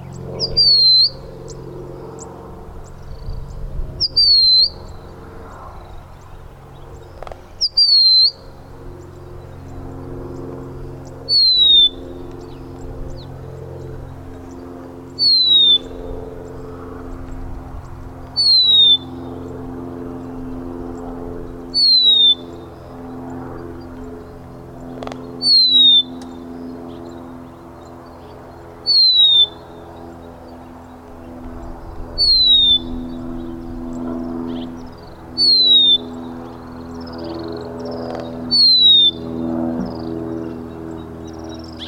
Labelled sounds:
Rufous-naped Lark (Mirafra africana)
- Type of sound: call